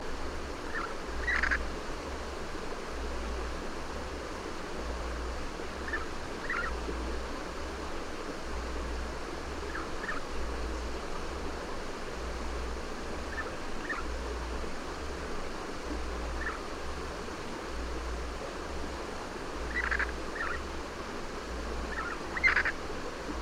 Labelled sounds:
Red-crowned Amazon (Amazona viridigenalis)
- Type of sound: call, song
- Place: Parque ecologico colonia la libertad Ciudad Victoria, Tamaulipas, Mexico
- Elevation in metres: 400
- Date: 2016-03-31 17:30
- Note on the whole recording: wildtronics first part tiny call perched, and taking flight